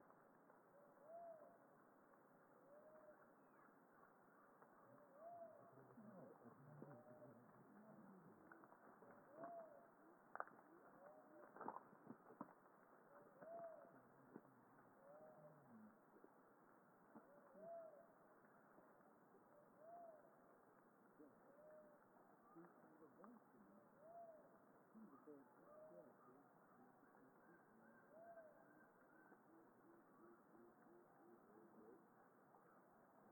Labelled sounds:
Pied Cuckoo-Dove (Reinwardtoena browni)
- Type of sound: call
- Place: New Ireland Province, Papua New Guinea
- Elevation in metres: 750
- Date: 2018-07-27 07:00
- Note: Multiple birds perching up on snags and calling strongly after a rainy start to the day. This was the clearest recording I could manage with my phone!